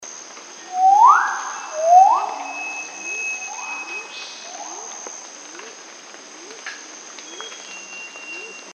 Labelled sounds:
Magnificent Riflebird (Ptiloris magnificus)
- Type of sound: song
- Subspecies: magnificus
- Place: Ok Ma road, Tabubil, Western Province, Papua New Guinea
- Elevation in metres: 700
- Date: 2007-06-21 07:28